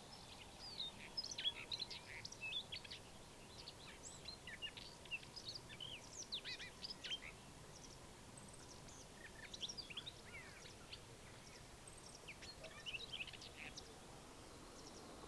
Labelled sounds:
Common Whitethroat (Curruca communis)